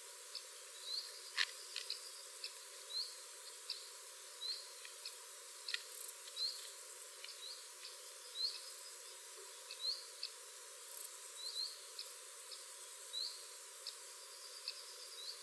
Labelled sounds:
Common Chiffchaff (Phylloscopus collybita)
- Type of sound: call